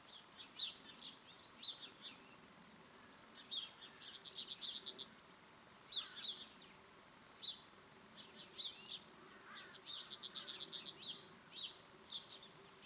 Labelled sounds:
Yellowhammer (Emberiza citrinella)
- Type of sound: song